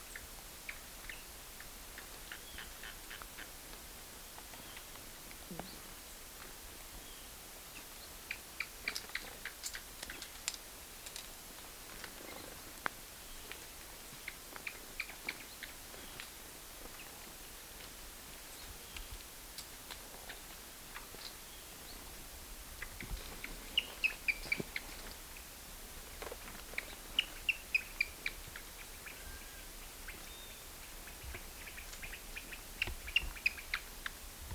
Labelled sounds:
Pearly-vented Tody-Tyrant (Hemitriccus margaritaceiventer)
- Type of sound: call
- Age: adult
- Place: Gutierrez (near Yuma), Cordillera, Departamento de Santa Cruz, Bolivia
- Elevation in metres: 900
- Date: 2022-06-04 08:40